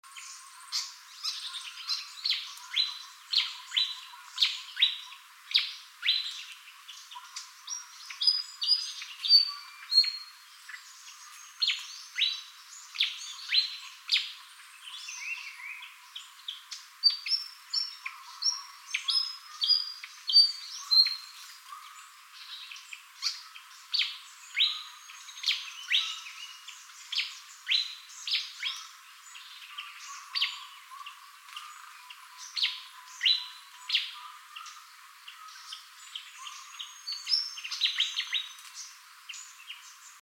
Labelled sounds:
Malaysian Pied Fantail (Rhipidura javanica)
- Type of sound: song
- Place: Tambon Na Saeng, Amphoe Ko Kha, Chang Wat Lampang, Thailand
- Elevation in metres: 260
- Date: 2016-11-19 13:00